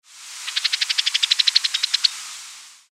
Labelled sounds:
Shiny Cowbird (Molothrus bonariensis)
- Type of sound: call
- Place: Puerto Madryn, Chubut, Argentina
- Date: 2003-11-29